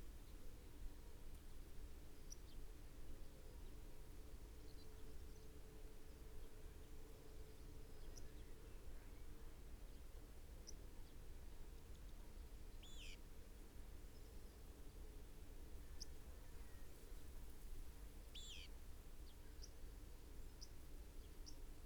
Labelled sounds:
Corn Bunting (Emberiza calandra)
- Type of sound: call